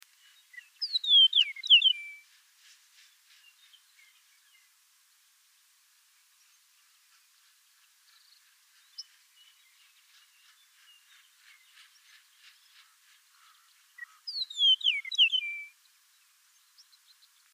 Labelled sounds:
Eastern Meadowlark (Sturnella magna)
- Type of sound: song
- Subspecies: lilianae
- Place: Stateline Road, near Portal, Arizona, United States
- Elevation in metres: 1200
- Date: 2020-03-14 09:07